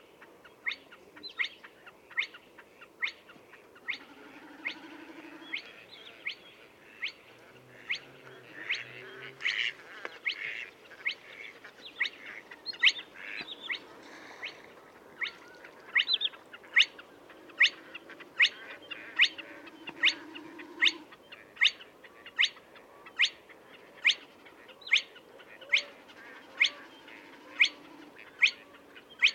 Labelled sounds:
Spotted Crake (Porzana porzana)
- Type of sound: song